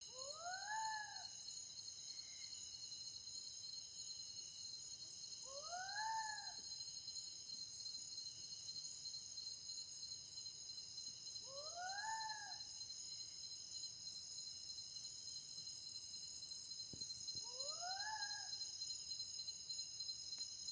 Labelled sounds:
Mottled Owl (Strix virgata)
- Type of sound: song
- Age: adult
- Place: Parque Nacional Iguazú, Misiones, Argentina
- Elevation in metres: 190
- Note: Borde de Selva secundaria en buen estado